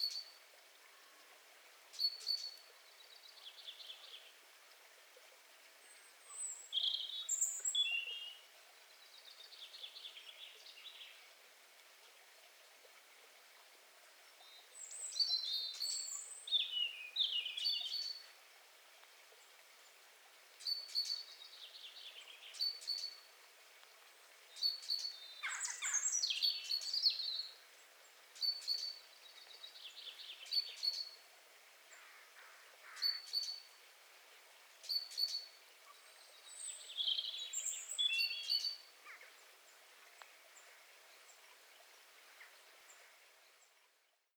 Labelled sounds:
Great Tit (Parus major)
- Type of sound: call